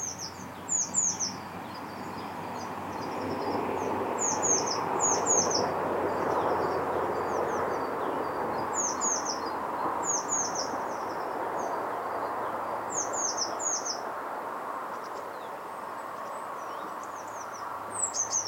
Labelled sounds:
Eurasian Blue Tit (Cyanistes caeruleus)